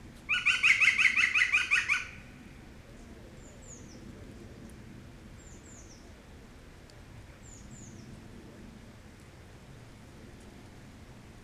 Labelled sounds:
European Green Woodpecker (Picus viridis)
- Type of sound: song